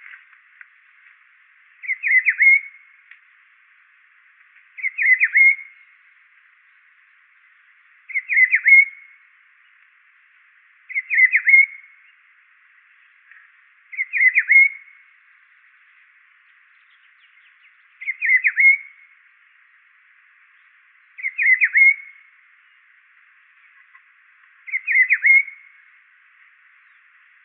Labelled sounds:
Rufous-browed Peppershrike (Cyclarhis gujanensis)
- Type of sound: call